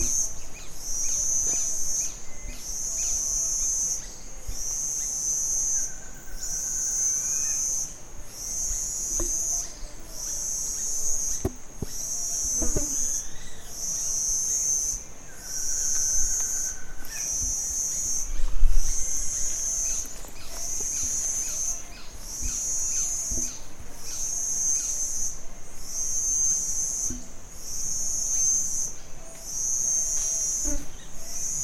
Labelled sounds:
Ochre-bellied Flycatcher (Mionectes oleagineus)
- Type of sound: song